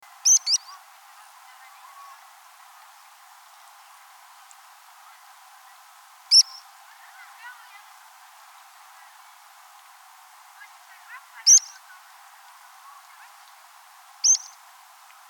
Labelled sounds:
European Rock Pipit (Anthus petrosus)
- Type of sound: flight call
- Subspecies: petrosus
- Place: Penvénan, Cotes-d'Armor, Brittany, France
- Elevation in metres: 0
- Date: 2012-07-25 17:30
- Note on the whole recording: First, a bird perched on a rock. Then, flying off (0:17), passing over me, and joined by another bird. You can hear at the end, ( 0:43) soft version of the flight call, "conversation calls", used by birds flying together